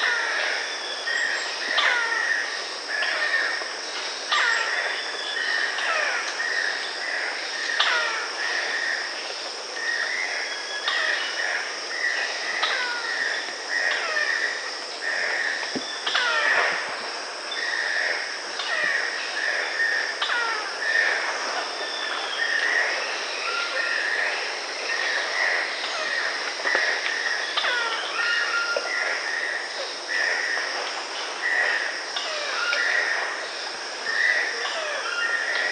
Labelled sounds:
Red-necked Woodpecker (Campephilus rubricollis)
- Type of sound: call